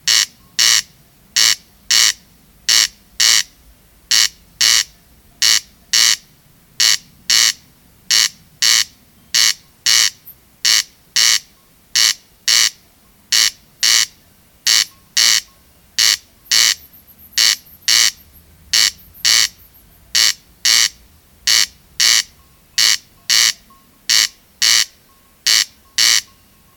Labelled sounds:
Corn Crake (Crex crex)
- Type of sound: song